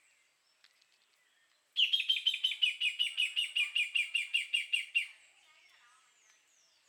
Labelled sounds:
Caribbean Hornero (Furnarius longirostris)
- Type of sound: song
- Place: Cereté, Córdoba, Colombia
- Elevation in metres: 10
- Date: 2016-05-08 16:30
- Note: Low-density residential area with managed landscape adjacent to cattle pasture with scattered trees and hedges. Recording edited for clarity